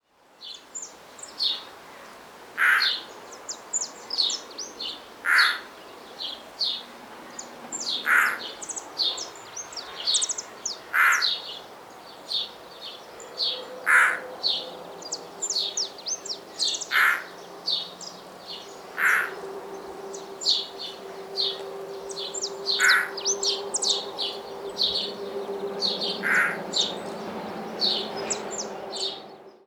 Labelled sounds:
Barred Antshrike (Thamnophilus doliatus)
- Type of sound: call
- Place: Brotas, Brotas, São Paulo, Brazil
- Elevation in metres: 650
- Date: 2020-12-26 07:30